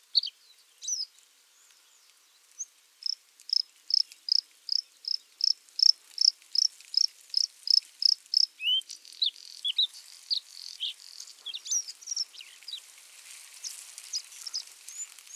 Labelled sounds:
Bluethroat (Luscinia svecica)
- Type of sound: song